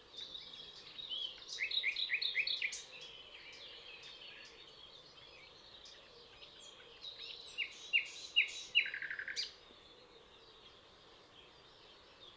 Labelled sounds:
Common Nightingale (Luscinia megarhynchos)
- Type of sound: song